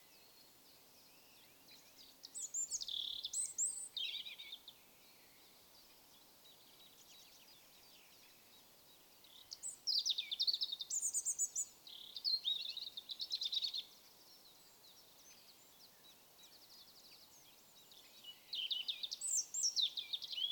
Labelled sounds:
European Robin (Erithacus rubecula)
- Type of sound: song